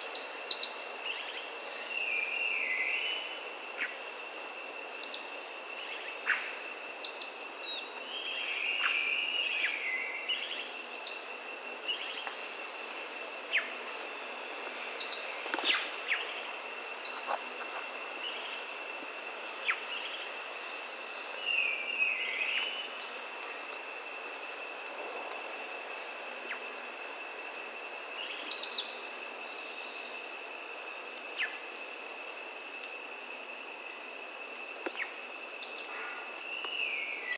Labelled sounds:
Red-billed Pied Tanager (Lamprospiza melanoleuca)
- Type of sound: call